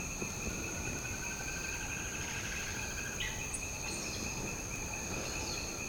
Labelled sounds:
Greyish Mourner (Rhytipterna simplex)
- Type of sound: song
- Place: Feijó, Acre - Gleba Afluente, Brazil
- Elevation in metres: 220
- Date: 2017-08-19 10:12